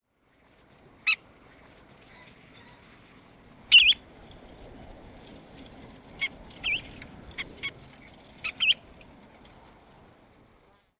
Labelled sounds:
Spotted Redshank (Tringa erythropus)
- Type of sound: call
- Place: Muraviovka Park, Russian Federation
- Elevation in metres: 120
- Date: 2016-05-22 14:07